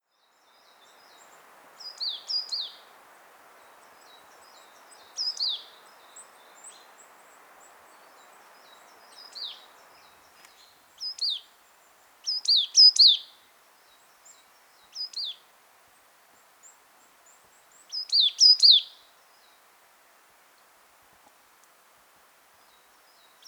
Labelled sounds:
Coal Tit (Periparus ater)
- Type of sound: song
- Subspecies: ater
- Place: Mercantour National Park (near Tende), Alpes-Maritimes, Provence-Alpes-Côte d'Azur, France
- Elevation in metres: 1500
- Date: 2015-04-14 18:00